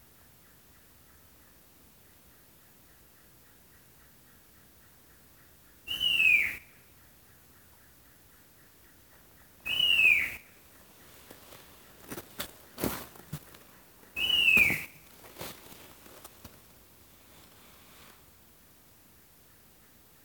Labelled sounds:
Ocellated Tapaculo (Acropternis orthonyx)
- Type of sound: song
- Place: Manizales, Caldas, Colombia
- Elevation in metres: 2700
- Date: 2016-10-15 09:33